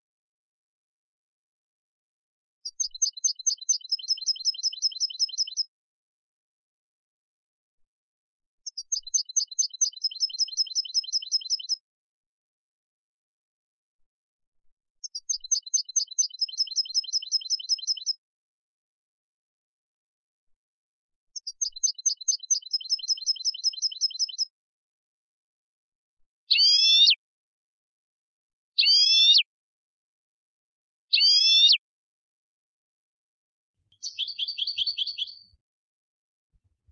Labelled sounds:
European Goldfinch (Carduelis carduelis)
- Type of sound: song